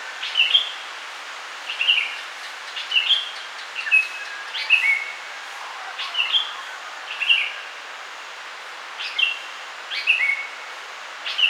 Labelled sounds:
Sooty-headed Bulbul (Pycnonotus aurigaster)
- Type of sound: song